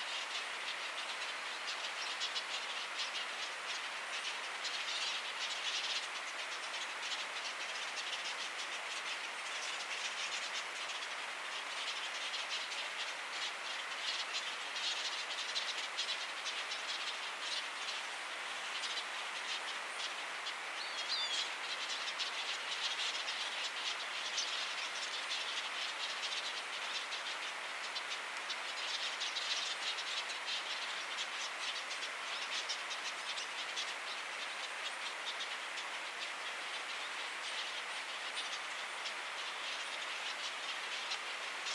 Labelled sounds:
Andean Siskin (Spinus spinescens)
- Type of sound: call